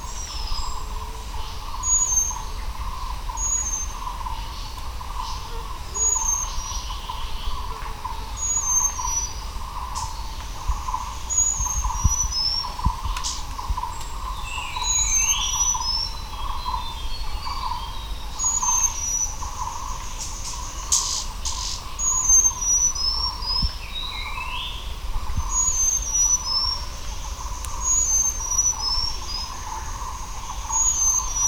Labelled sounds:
Rufous-browed Flycatcher (Anthipes solitaris)
- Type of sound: song